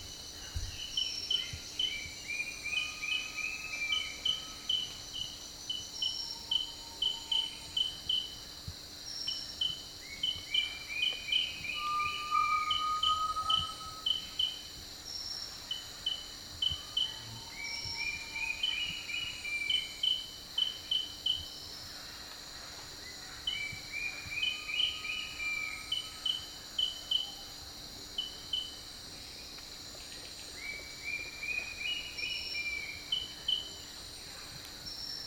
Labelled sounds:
Citron-bellied Attila (Attila citriniventris)